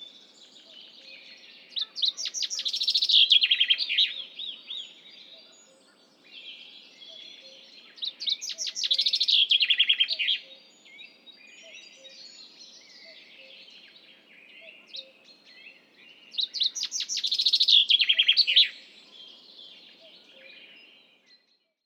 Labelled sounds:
Common Chaffinch (Fringilla coelebs)
- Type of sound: song